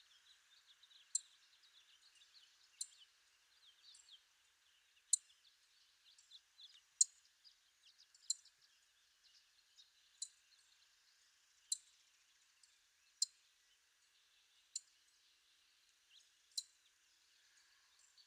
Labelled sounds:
Striped Sparrow (Oriturus superciliosus)
- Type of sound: alarm call
- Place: Parque las maravillas, Topilejo, Mexico
- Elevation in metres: 2900
- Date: 2021-06-14 12:00
- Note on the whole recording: wildtroncis mono amplified Tascam Dr05